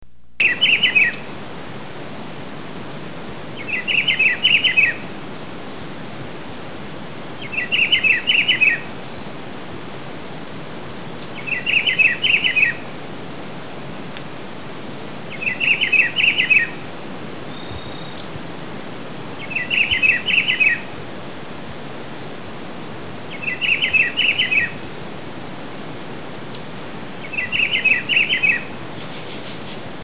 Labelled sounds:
Rufous-browed Peppershrike (Cyclarhis gujanensis)
- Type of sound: song
- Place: Ouro branco, Minas Gerais, Brazil
- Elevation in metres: 0
- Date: 2007-11-11